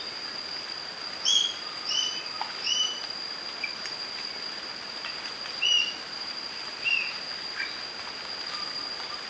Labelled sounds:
Rufous-tailed Jacamar (Galbula ruficauda)
- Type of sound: call
- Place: Taquaral de Goiás, Taquaral de Goiás, Goiás, Brazil
- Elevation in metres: 750
- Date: 2021-12-17 6:22